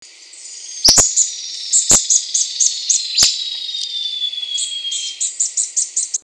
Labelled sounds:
Sharpbill (Oxyruncus cristatus)
- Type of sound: song
- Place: São Miguel Arcanjo, São Paulo, Brazil
- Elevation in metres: 800
- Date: 2020-06-18 06:30